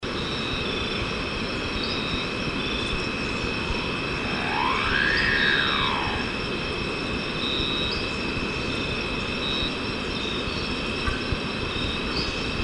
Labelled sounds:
Wattled Guan (Aburria aburri)
- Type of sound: song
- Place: Napo: km 11.6 Narupa-Loreto road, Ecuador
- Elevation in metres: 1350
- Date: 1991-12-16 21:15